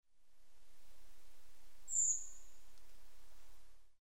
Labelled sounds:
Redwing (Turdus iliacus)
- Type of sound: nocturnal flight call
- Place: Akcja Siemianowka Bird Ringing Station (near Siemianowka), Podlaskie Voivodeship, Poland
- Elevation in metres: 150
- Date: 2020-11-01 03:00